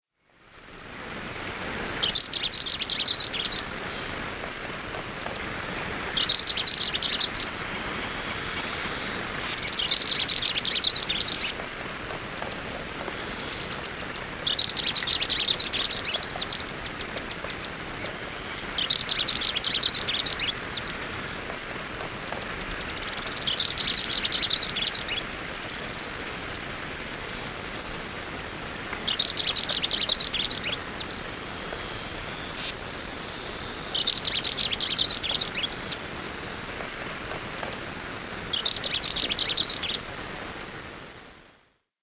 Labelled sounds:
Black Flowerpiercer (Diglossa humeralis)
- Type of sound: song
- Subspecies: aterrima
- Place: Cotopaxi: Hacienda Yanahurco, Ecuador
- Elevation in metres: 3600